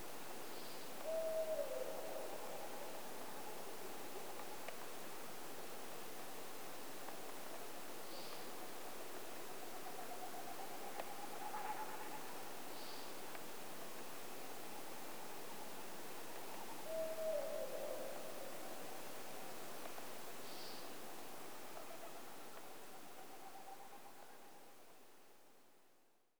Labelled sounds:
Barred Owl (Strix varia)
- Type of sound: alarm call